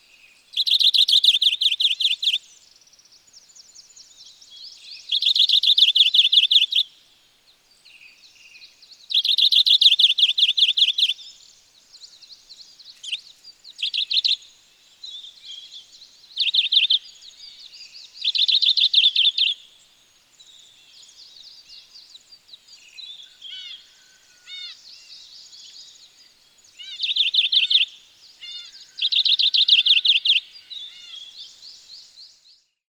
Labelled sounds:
Spectacled Finch (Callacanthis burtoni)
- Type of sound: song